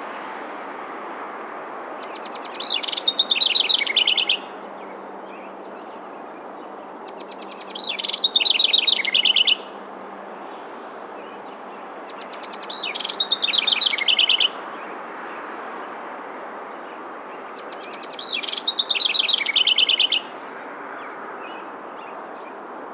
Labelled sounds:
House Wren (Troglodytes aedon)